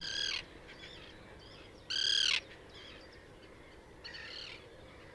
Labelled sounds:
Common Tern (Sterna hirundo)
- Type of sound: flight call
- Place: Hensies, Hainaut, Wallonie, Belgium
- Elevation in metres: 20
- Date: 2020-04-12 08:00
- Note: One bird in flight looking for food. HP filter 500Hz, -6dB. Telinga + H5N